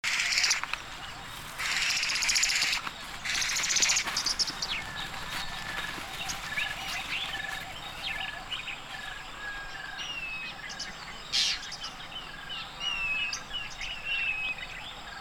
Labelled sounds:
Yellow-billed Oxpecker (Buphagus africanus)
- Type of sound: call, flight call, song
- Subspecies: africanus
- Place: Sougoumba, Koutiala, Région de Sikasso, Mali
- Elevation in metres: 340
- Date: 2015-10-07 08:37
- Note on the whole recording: Cow-back riding